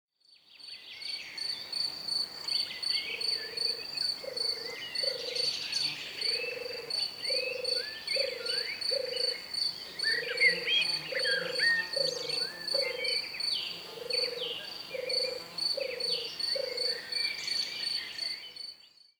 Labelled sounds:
European Turtle Dove (Streptopelia turtur)
- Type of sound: song
- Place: Salgótarján, Salgótarján District, Nógrád County, Hungary
- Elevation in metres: 500
- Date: 2018-05-27 20:30